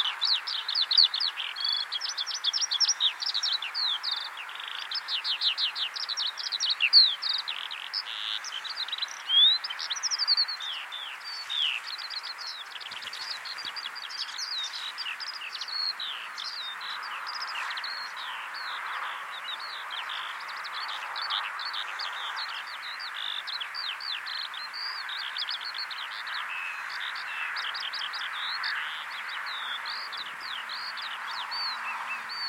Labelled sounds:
Eurasian Skylark (Alauda arvensis)
- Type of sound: song